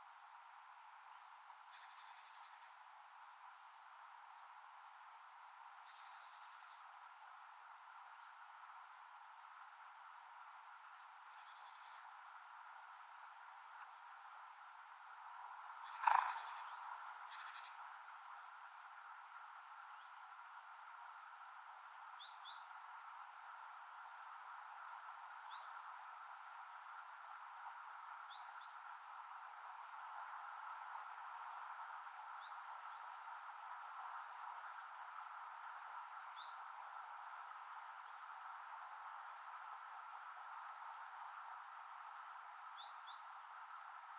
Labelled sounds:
Great Tit (Parus major)
- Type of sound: call